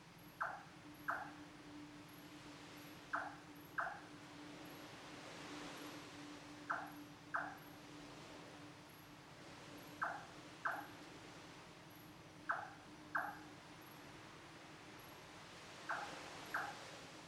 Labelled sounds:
Large-tailed Nightjar (Caprimulgus macrurus)
- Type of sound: call